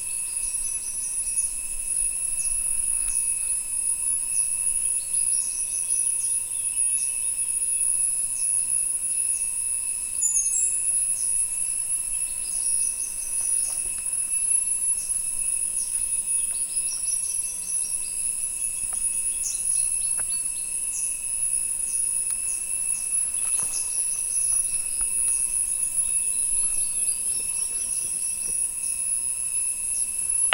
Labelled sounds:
Apo Sunbird (Aethopyga boltoni)
- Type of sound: call